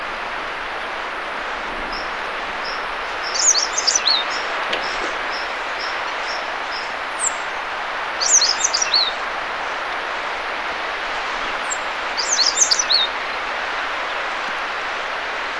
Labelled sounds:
Black-faced Grassquit (Melanospiza bicolor)
- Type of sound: song
- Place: Foothills of Serrania de San Luis, Falcon 50 -, Venezuela
- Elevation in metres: 200
- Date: 1997-07-06 16:00